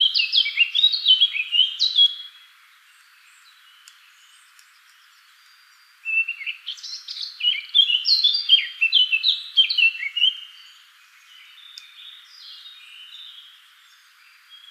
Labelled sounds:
Eurasian Blackcap (Sylvia atricapilla)
- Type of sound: song
- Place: Siebentischwald, Augsburg, Bavarian Swabia, Bavaria, Germany
- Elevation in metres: 500
- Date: 2011-07-06